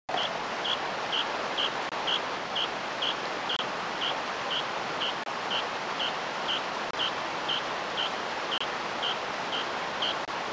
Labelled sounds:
Vilcabamba Tapaculo (Scytalopus urubambae)
- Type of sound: song
- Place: Inca trail, Peru
- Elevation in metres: 3300